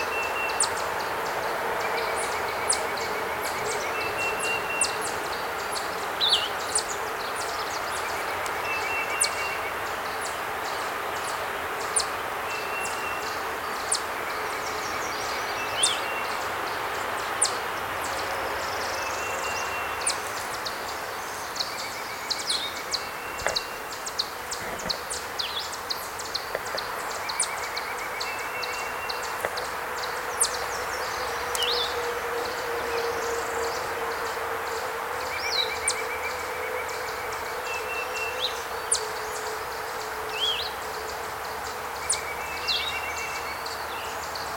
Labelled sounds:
Blue-headed Vireo (Vireo solitarius)
- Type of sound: song